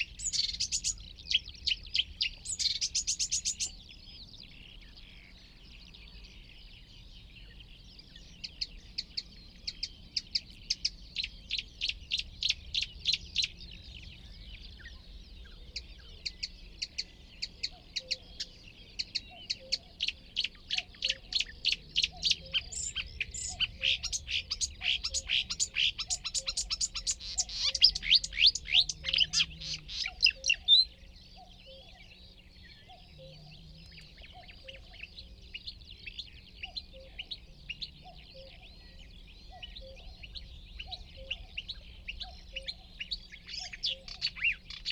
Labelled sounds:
Marsh Warbler (Acrocephalus palustris)
- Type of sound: song